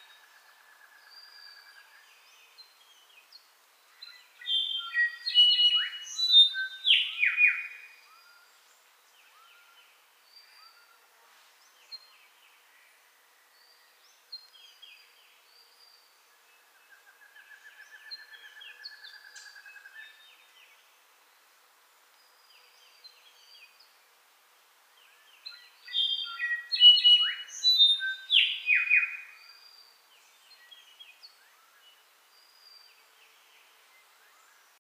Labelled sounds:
Slate-colored Solitaire (Myadestes unicolor)
- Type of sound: song